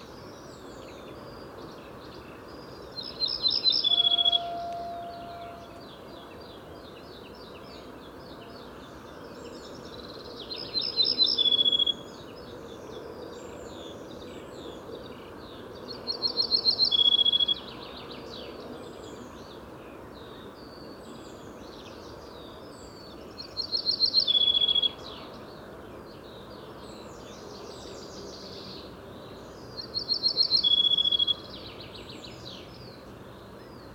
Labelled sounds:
Ortolan Bunting (Emberiza hortulana)
- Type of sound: song